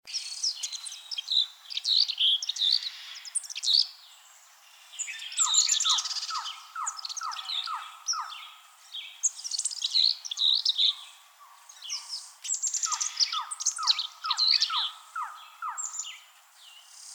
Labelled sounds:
Mexican Chickadee (Poecile sclateri)
- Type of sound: call
- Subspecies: eidos
- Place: Mesa El Campanero, Yécora, Sonora, Mexico
- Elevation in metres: 2100
- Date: 2006-07-10 08:15